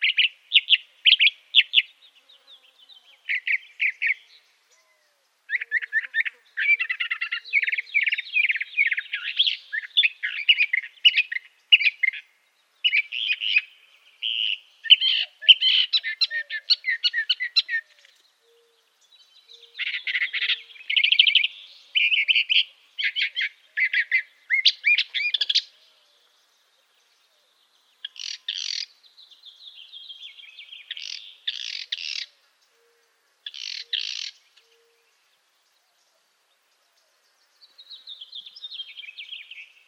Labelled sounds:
Northern Mockingbird (Mimus polyglottos)
- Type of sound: song